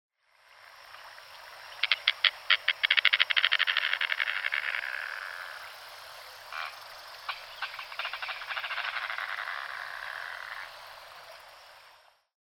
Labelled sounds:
Anhinga (Anhinga anhinga)
- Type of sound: call
- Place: Orlando Wetlands, Christmas, Orange County, Florida, United States
- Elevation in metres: 0
- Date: 2013-07-25 07:56
- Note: perched low over water, disturbed by me walking by